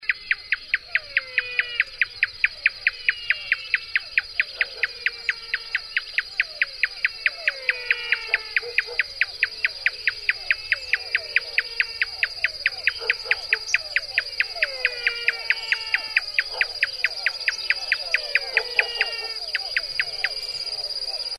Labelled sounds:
Marsh Tapaculo (Scytalopus iraiensis)
- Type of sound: song
- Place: marsh near Quatro Barras, E of Curitiba, Paraná, Brazil
- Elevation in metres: 1000
- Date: 1998-12-12 19:54
- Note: This is the end of the song. Same individual as previous recording